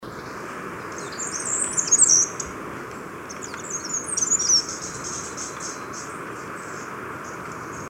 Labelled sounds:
Mountain Wren (Troglodytes solstitialis)
- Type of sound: song
- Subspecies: solstitialis
- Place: PM Ecuador Morona-Santiago: Tambo de Ashilán, upper Río Upano
- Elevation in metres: 3150
- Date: 1993-02-16